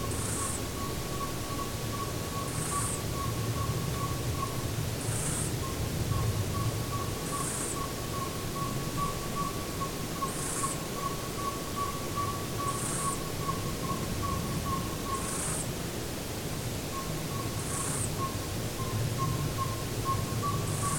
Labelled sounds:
Northern Saw-whet Owl (Aegolius acadicus)